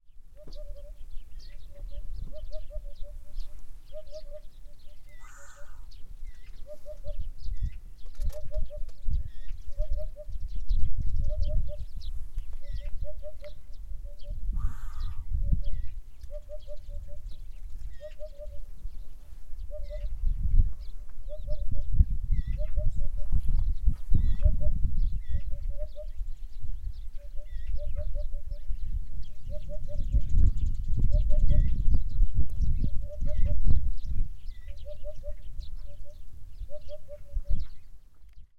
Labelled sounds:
Eurasian Hoopoe (Upupa epops)
- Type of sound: song
- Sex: male
- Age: adult
- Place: Vedi Springs, Armenia
- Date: 2023-05-12 09:00